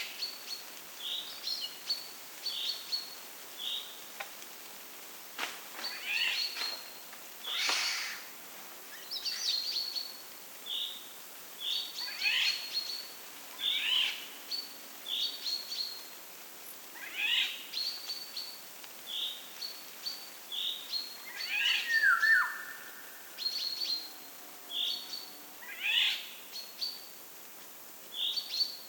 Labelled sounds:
Eurasian Golden Oriole (Oriolus oriolus)